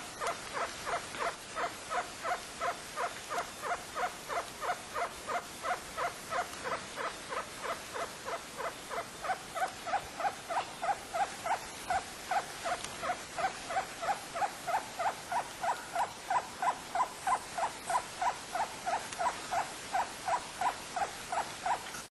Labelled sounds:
Speckled Boobook (Ninox punctulata)
- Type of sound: call